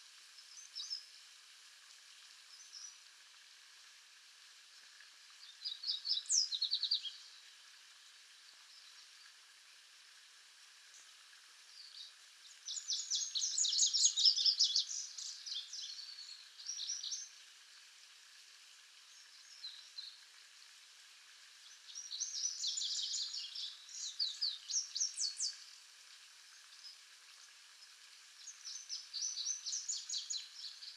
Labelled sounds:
Lazuli Bunting (Passerina amoena)
- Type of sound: song